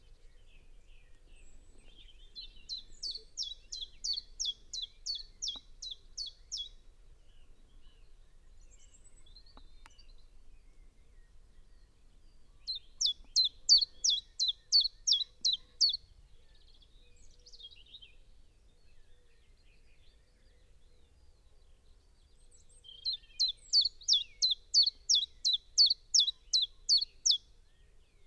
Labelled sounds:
Common Chiffchaff (Phylloscopus collybita)
- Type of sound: song
- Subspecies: collybita
- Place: Ryedale District (near West Lutton), North Yorkshire, England, United Kingdom
- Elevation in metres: 80
- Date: 2023-04-16 06:45